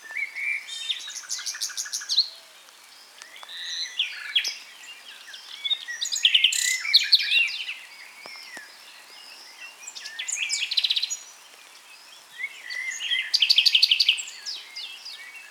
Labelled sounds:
Common Nightingale (Luscinia megarhynchos)
- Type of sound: song